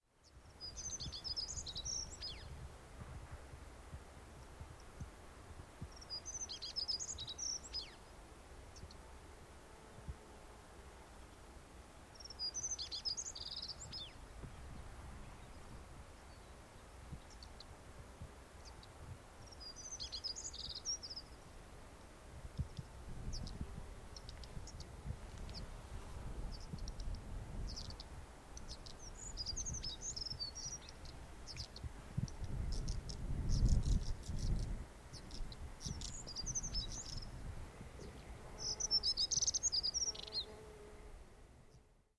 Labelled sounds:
Brown Accentor (Prunella fulvescens)
- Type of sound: song
- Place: Almaty, Karasay District, Almaty Province, Kazakhstan
- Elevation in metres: 3300
- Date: 2017-07-04 10:00
- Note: Bird singing from bolders and wires at Kosmo Station. Also Guldenstadt's Redstart calling